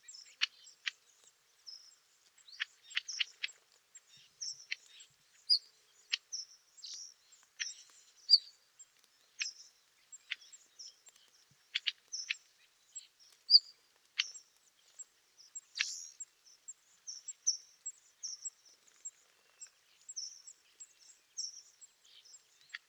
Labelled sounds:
Bluethroat (Luscinia svecica)